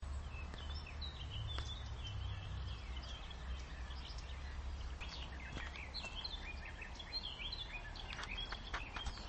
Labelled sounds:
Eurasian Blackcap (Sylvia atricapilla)
- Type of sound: song
- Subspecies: atricapilla
- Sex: male
- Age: adult
- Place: Kęty - wał przeciwpowodziowy (near Kęty), Powiat oświęcimski, Małopolskie, Poland
- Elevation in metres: 280
- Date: 2021-05-16 18:00